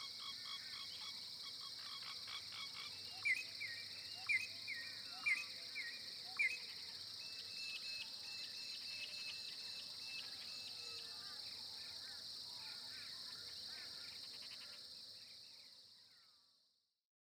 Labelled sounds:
Masked Lapwing (Vanellus miles)
- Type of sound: call